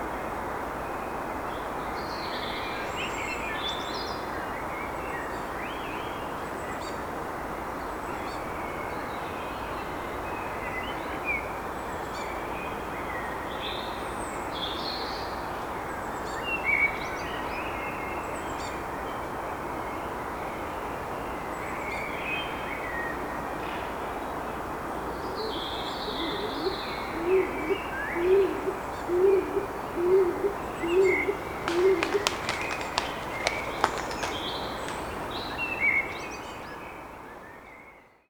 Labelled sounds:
Stock Dove (Columba oenas)
- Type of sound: song